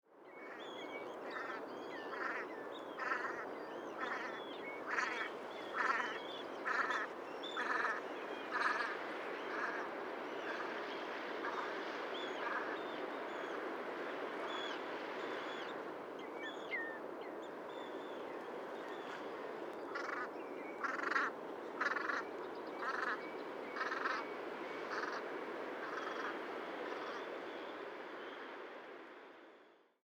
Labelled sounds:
Velvet Scoter (Melanitta fusca)
- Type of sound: call
- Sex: female
- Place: Storskäret, Röder Uppland, Sweden
- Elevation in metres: 10
- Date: 2017-05-21 05:15